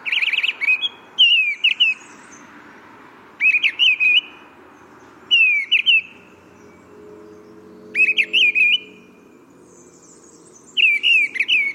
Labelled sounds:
Mistle Thrush (Turdus viscivorus)
- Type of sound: song